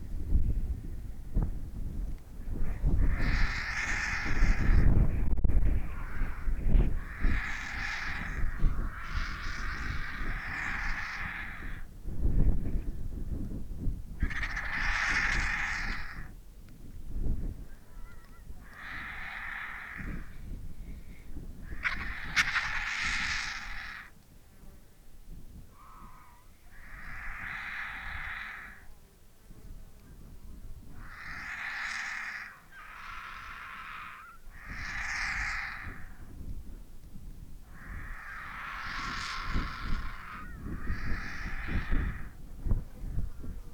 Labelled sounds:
Griffon Vulture (Gyps fulvus)
- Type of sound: call